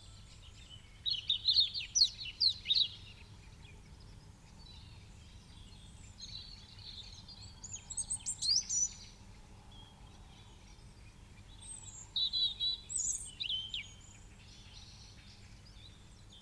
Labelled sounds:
European Robin (Erithacus rubecula)